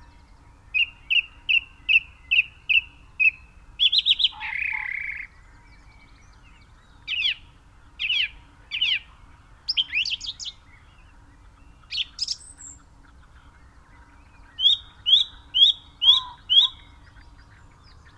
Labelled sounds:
Song Thrush (Turdus philomelos)
- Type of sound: song